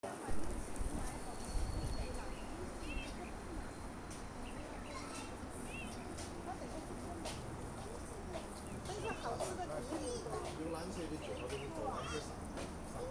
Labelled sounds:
Grey-eyed Bulbul (Iole propinqua)
- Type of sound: call
- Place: Xishuangbanna Dai Autonomous Prefecture, Yunnan, China
- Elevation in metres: 750
- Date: 2023-01-22 17:49